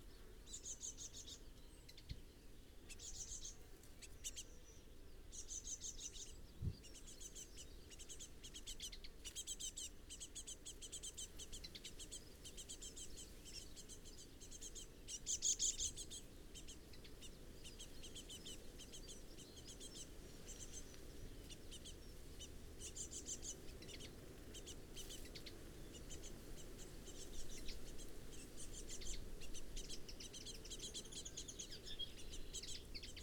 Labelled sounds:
Great Tit (Parus major)
- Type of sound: call